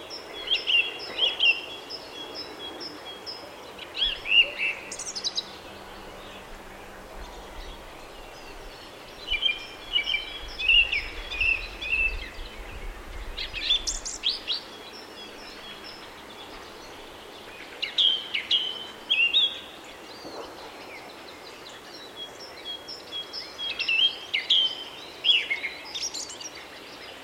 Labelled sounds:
Song Thrush (Turdus philomelos)
- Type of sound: song